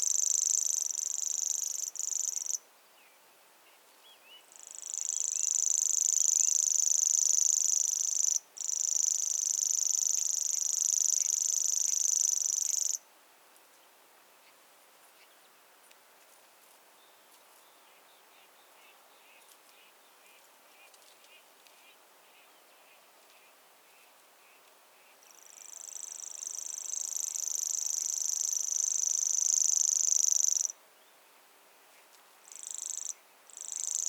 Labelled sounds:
Common Grasshopper Warbler (Locustella naevia)
- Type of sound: song